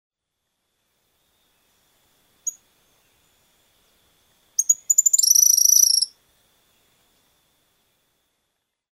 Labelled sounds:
Cattle Tyrant (Machetornis rixosa)
- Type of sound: song
- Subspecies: rixosa
- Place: Colonia Teresa (Carlen), San Javier, Santa Fe, Argentina